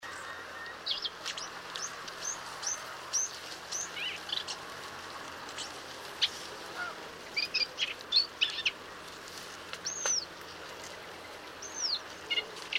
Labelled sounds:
Moustached Warbler (Acrocephalus melanopogon)
- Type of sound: song
- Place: Delta de l'Ebre, El Montsià, Catalunya, Spain
- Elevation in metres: 0
- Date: 2019-02-08 13:30
- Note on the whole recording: Same bird as XC456255. Typical introductory notes at 0:17. Windy